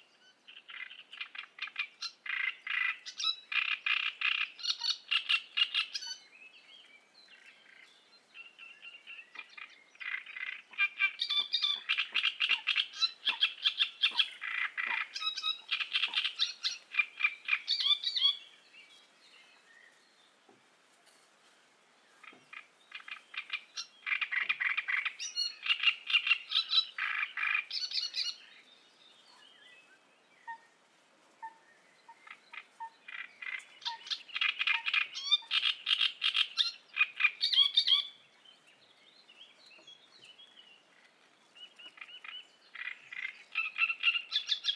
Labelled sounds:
Great Reed Warbler (Acrocephalus arundinaceus)
- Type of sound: song